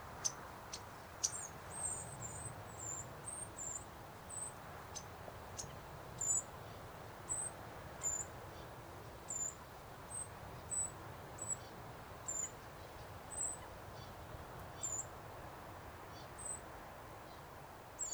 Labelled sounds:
Cetti's Warbler (Cettia cetti)
- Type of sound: begging call